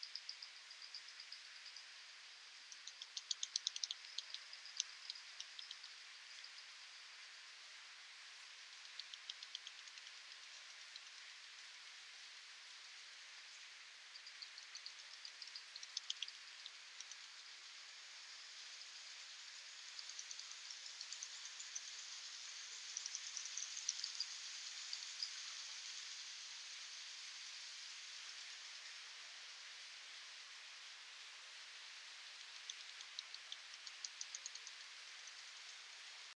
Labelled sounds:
Himalayan Swiftlet (Aerodramus brevirostris)
- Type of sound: call